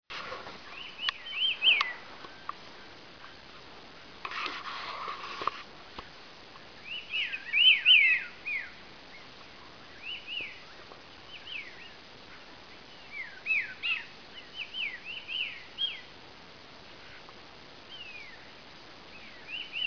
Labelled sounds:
Elliot's Laughingthrush (Trochalopteron elliotii)
- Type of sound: call, song
- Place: Lianhuashan, Ganan, Gansu, China
- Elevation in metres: 2900
- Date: 2012-09-20 16:00
- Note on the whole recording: flocks of 30 or more foraging in trees full of berries unknow